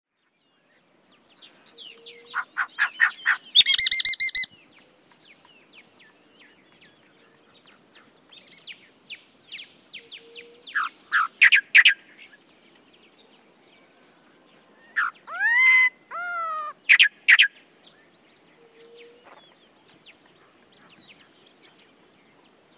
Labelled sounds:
Long-tailed Mockingbird (Mimus longicaudatus)
- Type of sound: call, song
- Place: Humedal Tembladera, El Oro, Ecuador
- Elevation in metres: 10
- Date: 2018-08-04 07:00